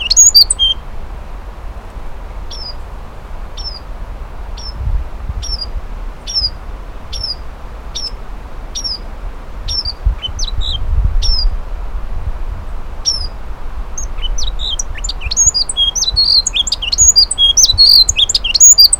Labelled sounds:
Timberline Wren (Thryorchilus browni)
- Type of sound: song